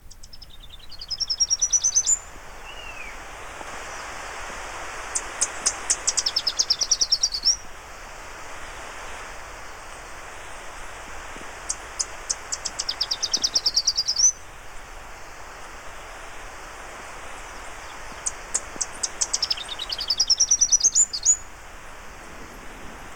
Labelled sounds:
Black-crested Warbler (Myiothlypis nigrocristata)
- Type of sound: song
- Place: Páramo del Batallon, Tachira, Venezuela
- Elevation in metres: 2700
- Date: 1996-12-16 07:00
- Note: ID certainty 100%. (Archiv. tape 48 side A track 6 seq. A)